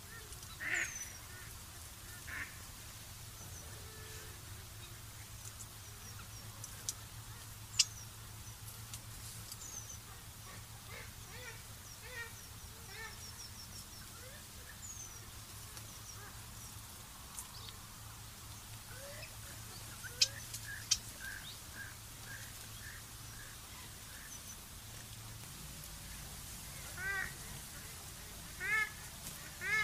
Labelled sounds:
African Reed Warbler (Acrocephalus baeticatus)